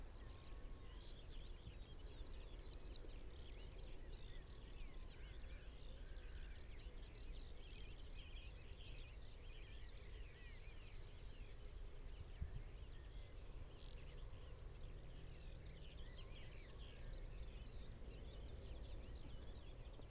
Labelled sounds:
Western Yellow Wagtail (Motacilla flava)
- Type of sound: call, flight call
- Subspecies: flavissima
- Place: Ryedale District (near West Lutton), North Yorkshire, England, United Kingdom
- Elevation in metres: 120
- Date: 2021-05-28 06:44